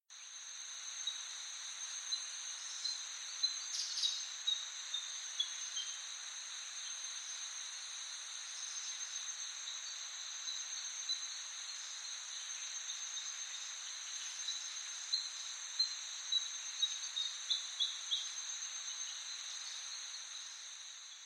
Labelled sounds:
Olive Sunbird (Cyanomitra olivacea)
- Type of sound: song
- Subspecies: cephaelis
- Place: Obala, Centre, Cameroon
- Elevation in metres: 550
- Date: 2014-12-13 10:00